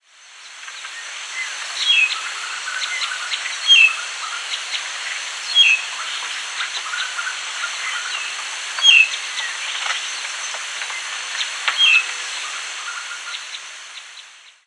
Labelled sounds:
Black-collared Starling (Gracupica nigricollis)
- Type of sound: song
- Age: juvenile
- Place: Thai Samakkhi Village, Amphoe Wang Nam Khiao, Chang Wat Nakhon Ratchasima, Thailand
- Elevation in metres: 440
- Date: 2020-10-06 06:36
- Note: Two juveniles, one of which is vocalising